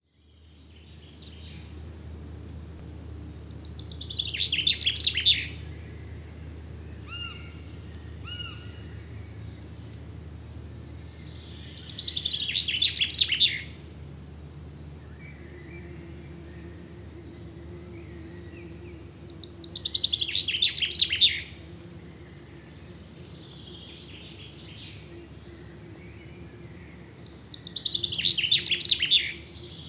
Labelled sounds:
Common Chaffinch (Fringilla coelebs)
- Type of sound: song
- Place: Naturpark Stromberg-Heuchelberg, Baden-Württemberg, Germany
- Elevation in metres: 400
- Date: 2020-04-11 16:38
- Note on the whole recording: Unattended recording from frequently used forest track in mixed forest. High-pass filter 75 Hz 48 dB. Extract of XC602224. Equipment: Sony PCM-D100. Not exact location due to conservation